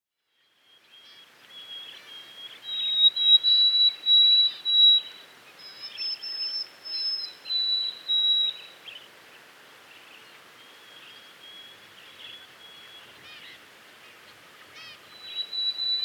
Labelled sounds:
Pied Honeyeater (Certhionyx variegatus)
- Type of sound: song
- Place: Sturt NP, Olive Downs area, New South Wales, Australia
- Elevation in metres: 190
- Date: 2020-08-27 10:00